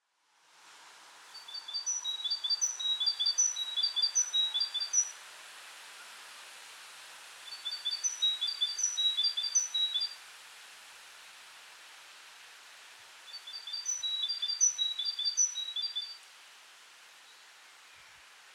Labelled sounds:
Great Tit (Parus major)
- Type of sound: song
- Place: Kreisfreie Stadt Köln (near Cologne), Cologne, North Rhine-Westphalia, Germany
- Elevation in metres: 50
- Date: 2022-05-26 09:30